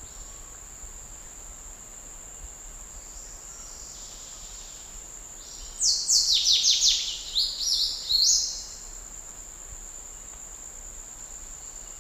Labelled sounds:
Lemon Dove (Columba larvata)
- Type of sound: song